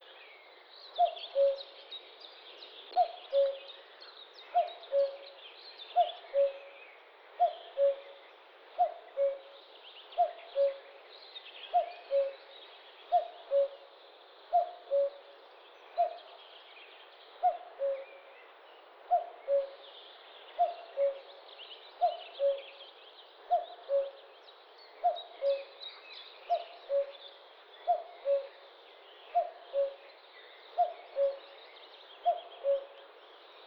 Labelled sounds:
Common Cuckoo (Cuculus canorus)
- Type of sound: call, song
- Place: Almere, Almere, Flevoland, Netherlands
- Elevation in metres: 0
- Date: 2015-05-05 12:13